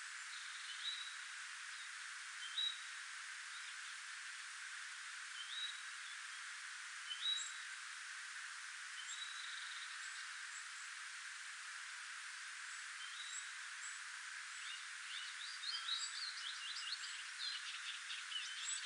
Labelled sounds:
Eurasian Siskin (Spinus spinus)